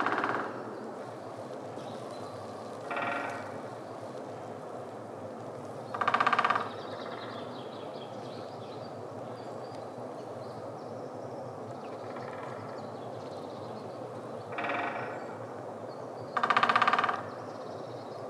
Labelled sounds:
Great Spotted Woodpecker (Dendrocopos major)
- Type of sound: call